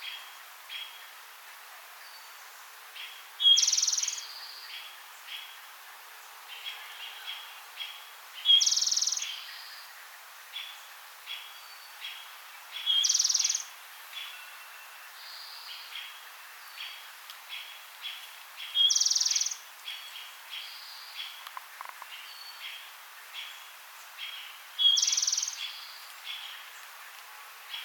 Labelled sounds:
Spotted Towhee (Pipilo maculatus)
- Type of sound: song